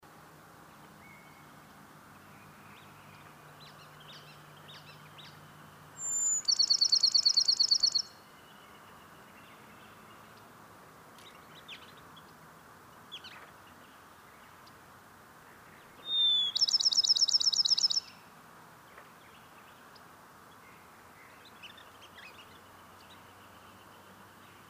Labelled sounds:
Bachman's Sparrow (Peucaea aestivalis)
- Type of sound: song
- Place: White Oak (near Newport), Carteret County, North Carolina, United States
- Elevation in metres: 10
- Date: 2021-04-05 07:50